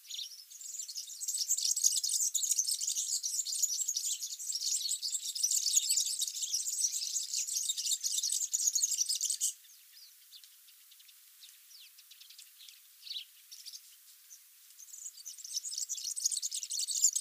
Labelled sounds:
European Serin (Serinus serinus)
- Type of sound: song